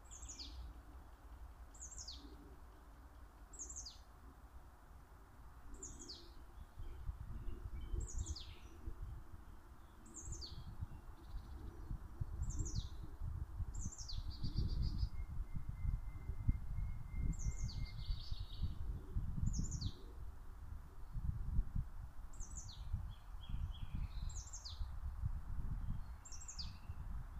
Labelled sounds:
Marsh Tit (Poecile palustris)
- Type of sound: call